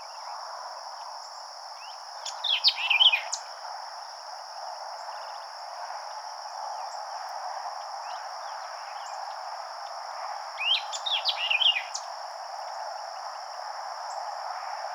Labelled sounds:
White-eyed Vireo (Vireo griseus)
- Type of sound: song